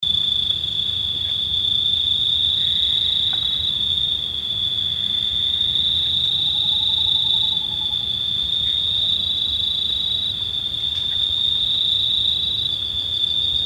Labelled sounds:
'Santa Marta' Screech-Owl (Megascops sp)
- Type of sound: song
- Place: Magdalena: San Lorenzo ridge, Sierra Nevada de Santa Marta, Colombia
- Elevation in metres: 1875
- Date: 2007-02-11 18:25
- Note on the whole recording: Humid forest. First 18 s natural, rest after playback. Recorded until 19:05 hrs. Ref.: B 391-457